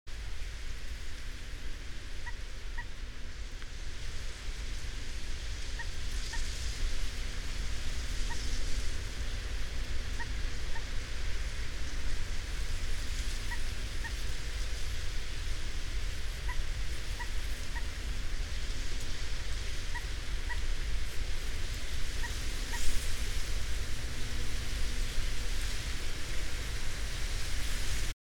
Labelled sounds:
Little Crake (Zapornia parva)
- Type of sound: call
- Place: Knivsta Municipality, Stockholms län, Sweden
- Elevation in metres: 0
- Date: 2021-06-22 21:45